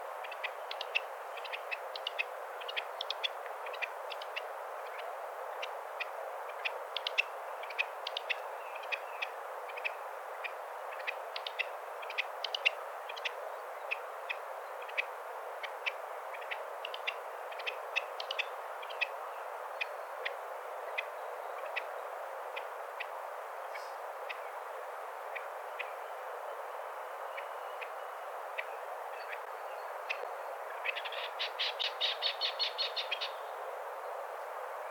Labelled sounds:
Rock Partridge (Alectoris graeca)
- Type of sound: song